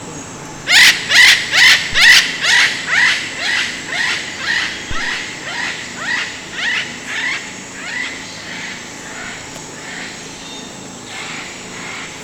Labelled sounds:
Eclectus Parrot (Eclectus roratus)
- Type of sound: song
- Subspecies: pectoralis
- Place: Timika, Freeport, Mimika, Papua, Indonesia
- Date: 2010-11-03 07:09